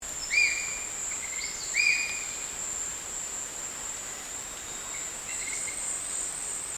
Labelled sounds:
Crested Eagle (Morphnus guianensis)
- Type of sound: call
- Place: Shiripuno Amazon Lodge, Huaorani reserve, border of Orellana and Pastaza, Ecuador
- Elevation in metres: 230
- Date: 2008-03-10
- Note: Juvenile, from the Carue Trail